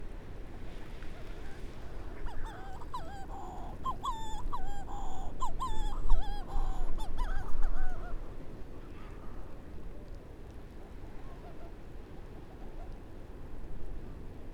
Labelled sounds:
Manx Shearwater (Puffinus puffinus)
- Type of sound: call
- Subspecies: puffinus
- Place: Marloes and St. Brides, Pembrokeshire, Wales, United Kingdom
- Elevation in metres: 30
- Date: 2016-05-20 22:52
- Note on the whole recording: Manx shearwater calls ... not filtered ... parabolic ... background noise ... sounds of birds landing and flypasts